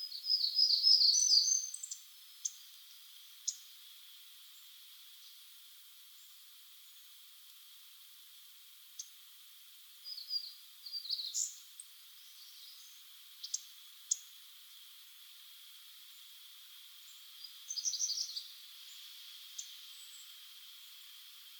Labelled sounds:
Hermit Warbler (Setophaga occidentalis)